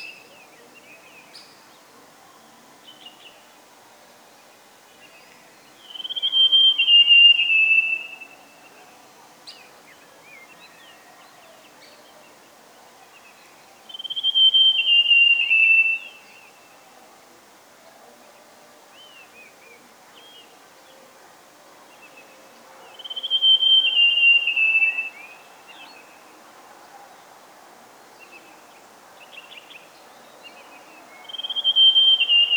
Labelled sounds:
Black-headed Sibia (Heterophasia desgodinsi)
- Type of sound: song